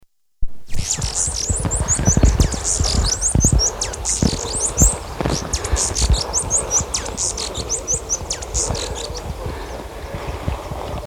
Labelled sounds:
Coppery Metaltail (Metallura theresiae)
- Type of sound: call
- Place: Bosque Unchog, Huanuco, Peru
- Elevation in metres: 3450
- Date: 2005-09-09 07:49